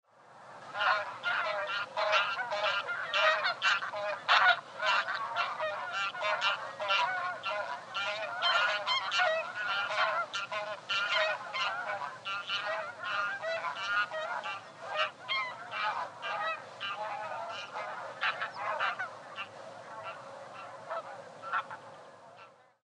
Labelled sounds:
Taiga Bean Goose (Anser fabalis)
- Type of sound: call
- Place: Hjälstaviken, Uppland, Sweden
- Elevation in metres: 50
- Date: 2012-09-11 09:15